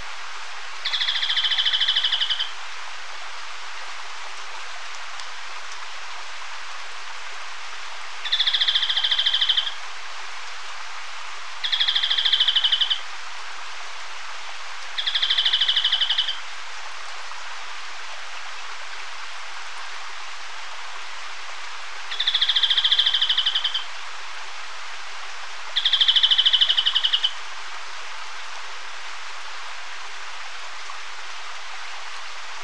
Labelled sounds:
Chusquea Tapaculo (Scytalopus parkeri)
- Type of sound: song